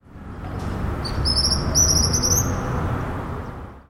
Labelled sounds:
Tropical Kingbird (Tyrannus melancholicus)
- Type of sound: song
- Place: Pereira, Pereira, Risaralda, Colombia
- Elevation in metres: 1400
- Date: 2018-08-12 07:00